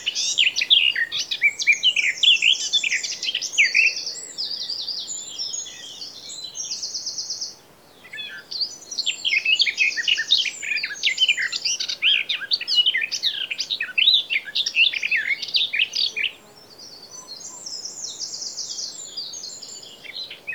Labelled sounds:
Garden Warbler (Sylvia borin)
- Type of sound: song
- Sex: male
- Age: adult
- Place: Great Britain (near Whixall), Shropshire, England, United Kingdom
- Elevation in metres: 90
- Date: 2021-06-12 07:30
- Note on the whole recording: Garden Warbler singing on the edge of a lowland raised mire